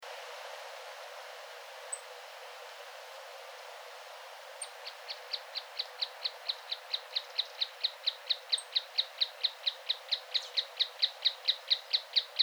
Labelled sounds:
Mouse-colored Tapaculo (Scytalopus speluncae)
- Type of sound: song
- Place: Parna Caparaó, Alto Caparaó, Minas Gerais, Brazil
- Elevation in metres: 2197
- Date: 2016-10-29 16:00